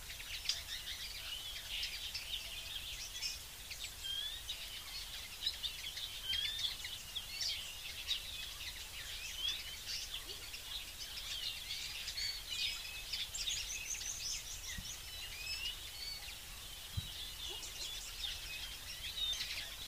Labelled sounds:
Common Linnet (Linaria cannabina)